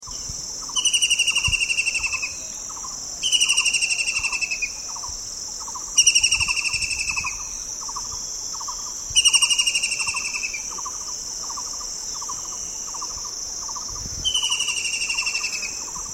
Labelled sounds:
White-throated Kingfisher (Halcyon smyrnensis)
- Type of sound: call, song
- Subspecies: fusca
- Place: Dibru Saikhowa National Park, Assam, India
- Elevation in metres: 120
- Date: 2013-03-28 09:30